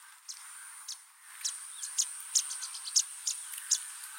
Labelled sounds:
Paddyfield Pipit (Anthus rufulus)
- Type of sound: flight call
- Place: Salim Bird Sanctuary, North Goa, Goa, India
- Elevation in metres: 0
- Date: 2017-12-12 17:00
- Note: Editing: High-pass filter, some amplification, some noise reduction